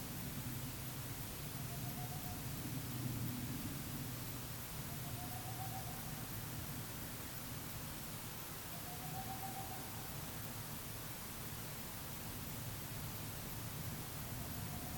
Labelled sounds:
Boreal Owl (Aegolius funereus)